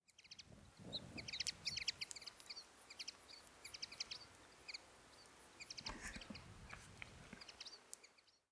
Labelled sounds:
Common Linnet (Linaria cannabina)
- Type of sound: call
- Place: Ferrol (near Valdoviño), A Coruña, Galicia, Spain
- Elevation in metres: 20
- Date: 2017-07-06 13:00